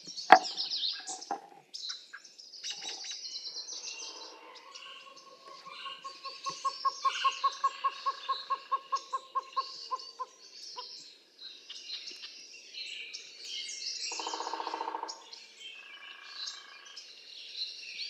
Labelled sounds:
Greater Roadrunner (Geococcyx californianus)
- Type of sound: female song